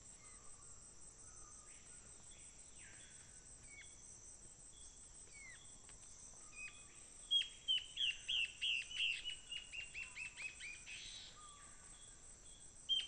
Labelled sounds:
Peruvian Warbling Antbird (Hypocnemis peruviana)
- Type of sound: song
- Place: Brazil
- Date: 2009-04-15
- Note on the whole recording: track T2119